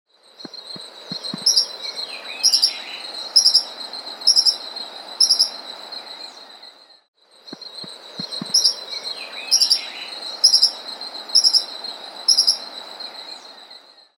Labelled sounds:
Tropical Kingbird (Tyrannus melancholicus)
- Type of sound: song
- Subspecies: melancholicus
- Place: Palanda, Zamora Chinchipe, Ecuador
- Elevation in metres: 1400
- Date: 2016-10-16 08:00